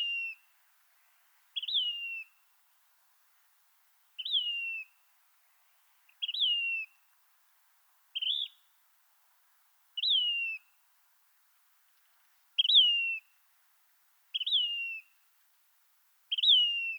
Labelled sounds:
Say's Phoebe (Sayornis saya)
- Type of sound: song